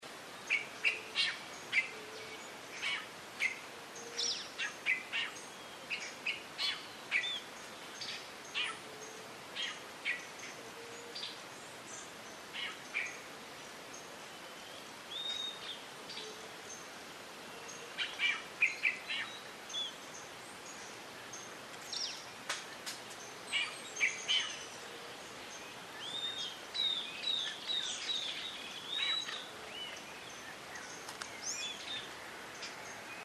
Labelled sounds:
White-edged Oriole (Icterus graceannae)
- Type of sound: song
- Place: Carretera Limón - La Victoria, Macará, Loja, Ecuador
- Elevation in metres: 1200
- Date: 2011-11-17 08:00